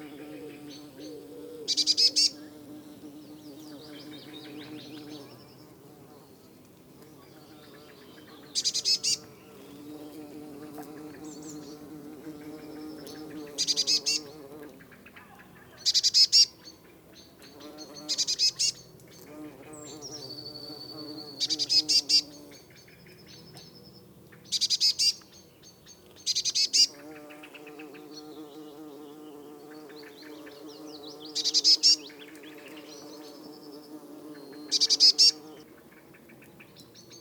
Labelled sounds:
Eurasian Blue Tit (Cyanistes caeruleus)
- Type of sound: song